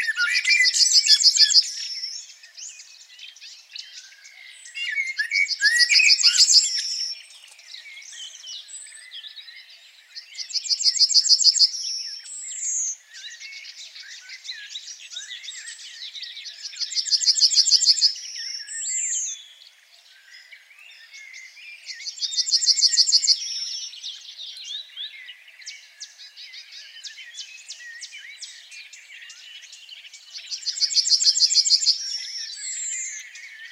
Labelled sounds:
Yellowhammer (Emberiza citrinella)
- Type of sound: song